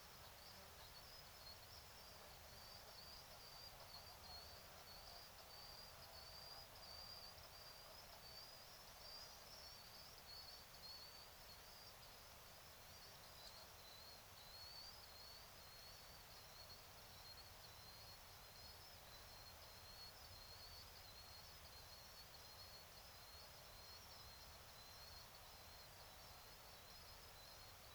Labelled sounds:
White-rumped Swift (Apus caffer)